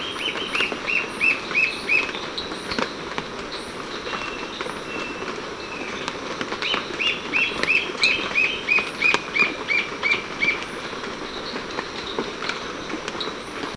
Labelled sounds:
White-flanked Antwren (Myrmotherula axillaris)
- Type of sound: song